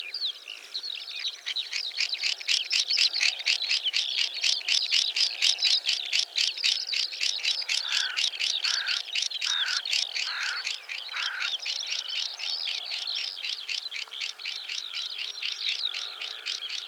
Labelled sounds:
Swinhoe's Snipe (Gallinago megala)
- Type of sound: song
- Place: Kabansky District, Buryatiya Republits, Russian Federation
- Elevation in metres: 460
- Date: 2019-06-22 05:00